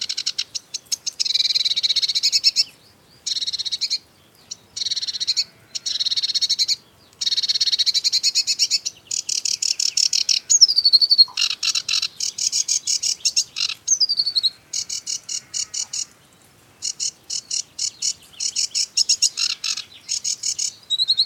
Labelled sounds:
Sedge Warbler (Acrocephalus schoenobaenus)
- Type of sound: song